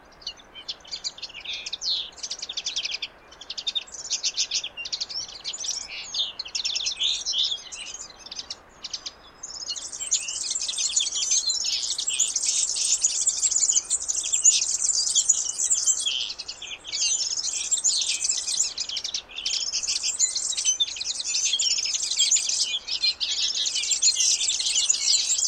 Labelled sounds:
Common Linnet (Linaria cannabina)
- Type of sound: song